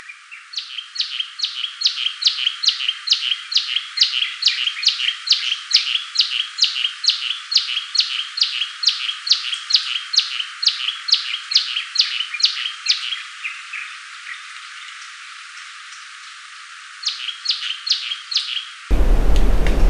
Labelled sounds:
Kungwe Apalis (Apalis argentea)
- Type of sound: song
- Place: Sitebe/Sifuta Mountains, Mbala Stream, Tanzania
- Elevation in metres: 1700
- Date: 2005-08-13 08:00